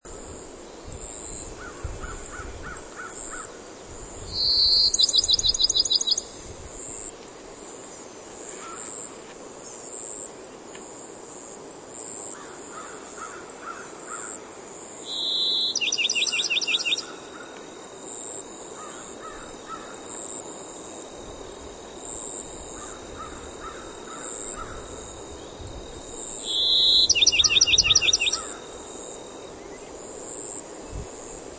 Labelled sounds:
Bachman's Sparrow (Peucaea aestivalis)
- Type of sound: song
- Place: Allendale, SC, United States
- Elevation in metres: 40
- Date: 2007-07-22